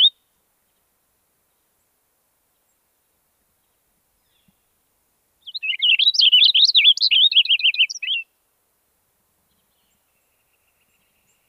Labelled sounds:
Purple Finch (Haemorhous purpureus)
- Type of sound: song